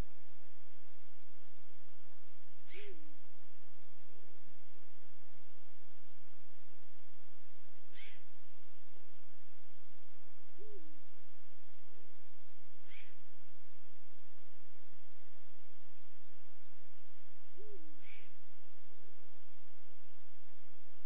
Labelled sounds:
Eurasian Eagle-Owl (Bubo bubo)